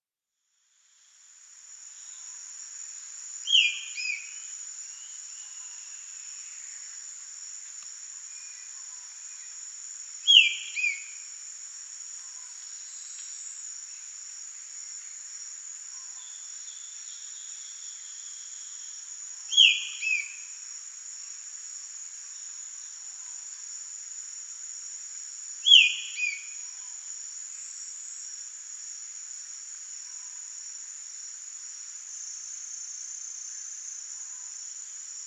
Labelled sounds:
Ringed Antpipit (Corythopis torquatus)
- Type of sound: song
- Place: Pantiacolla Lodge, Madre de Dios, Peru
- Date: 2009-07-29 08:30
- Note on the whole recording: ID certainty 100%. (Archiv. tape 546 side A track 91 seq. A)